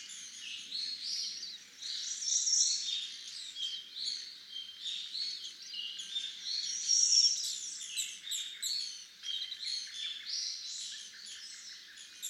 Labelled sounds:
Japanese Pygmy Woodpecker (Yungipicus kizuki)
- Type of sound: call